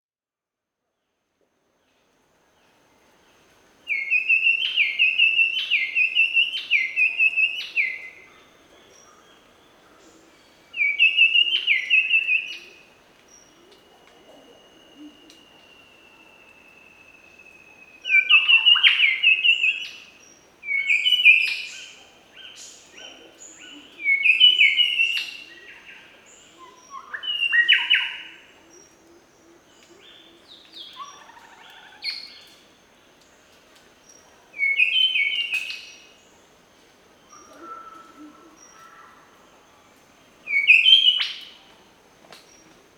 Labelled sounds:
Rufous Shrikethrush (Colluricincla rufogaster)
- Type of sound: song
- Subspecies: griseata
- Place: Daintree National Park (near Kimberley), Queensland, Australia
- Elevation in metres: 160
- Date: 2013-11-12 07:30